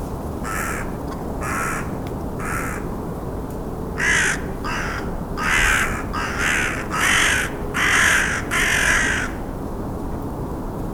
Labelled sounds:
Hooded Crow (Corvus cornix)